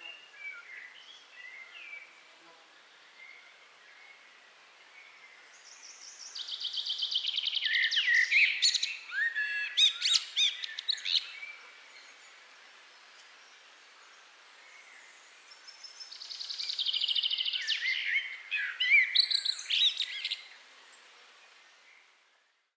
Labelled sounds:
Common Blackbird (Turdus merula)
- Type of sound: song